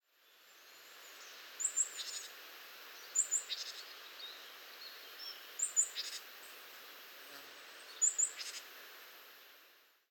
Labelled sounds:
Great Tit (Parus major)
- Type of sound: alarm call
- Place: Arrondissement de Corte (near Asco), Haute-Corse, Corse, France
- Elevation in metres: 1200
- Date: 2021-06-25 12:00